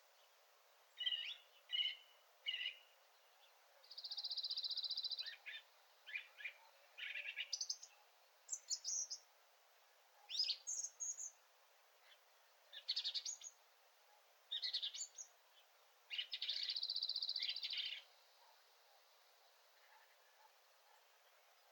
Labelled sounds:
Song Thrush (Turdus philomelos)
- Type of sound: song
- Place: Vielmur-sur-Agout, Tarn, Occitanie, France
- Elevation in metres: 160
- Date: 2019-03-02 07:15